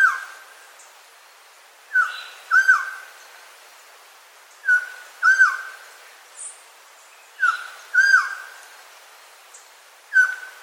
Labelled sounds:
Crested Quetzal (Pharomachrus antisianus)
- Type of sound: song